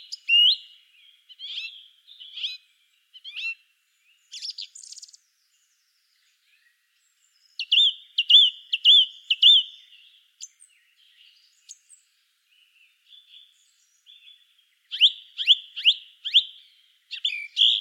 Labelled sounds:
Song Thrush (Turdus philomelos)
- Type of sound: song